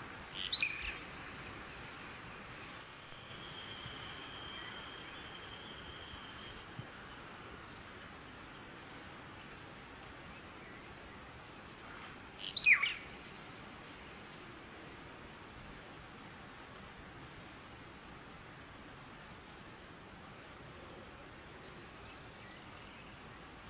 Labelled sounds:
Golden-winged Cacique (Cacicus chrysopterus)
- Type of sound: song
- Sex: female, male
- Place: Along Río Guaycurú, Bermejo Department, Chaco Province, Argentina
- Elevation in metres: 60
- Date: 2000-08-21 07:30
- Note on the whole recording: The Río Guaycurú had a gallery forest with more 20 species of native trees. The Cacique was eating fuits of the vine Chamissoa altissima. I saw three old cacique nests. Oscar Braslavsky and Mirko Avendano guided me to this site